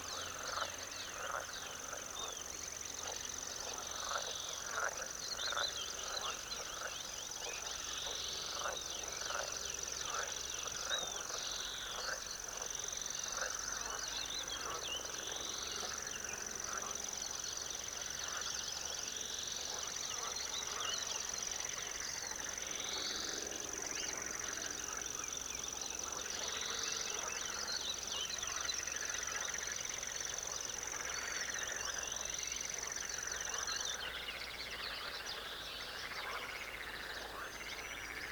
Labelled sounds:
Common Grasshopper Warbler (Locustella naevia)
- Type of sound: song